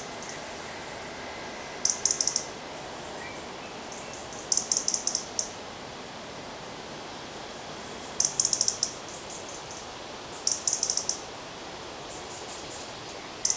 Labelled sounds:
European Robin (Erithacus rubecula)
- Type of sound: call